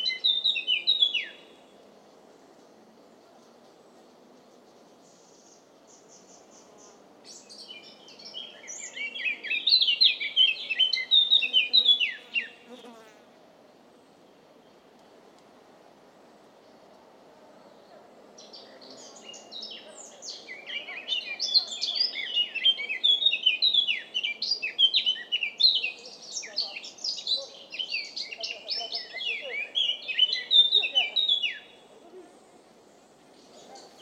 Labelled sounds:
Eurasian Blackcap (Sylvia atricapilla)
- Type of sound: song